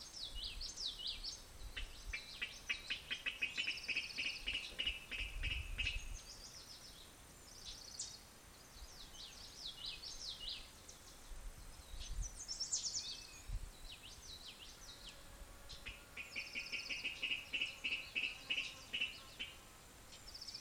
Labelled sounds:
Virginia Rail (Rallus limicola)
- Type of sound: call